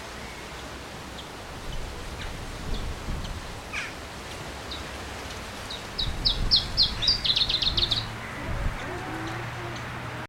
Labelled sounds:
Iberian Chiffchaff (Phylloscopus ibericus)
- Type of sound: song